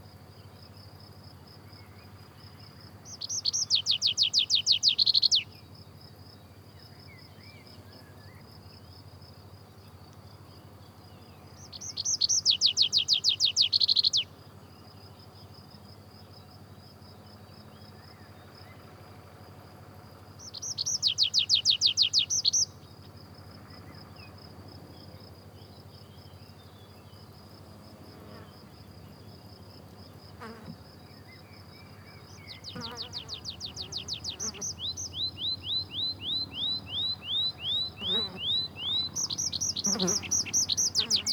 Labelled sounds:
Tree Pipit (Anthus trivialis)
- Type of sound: song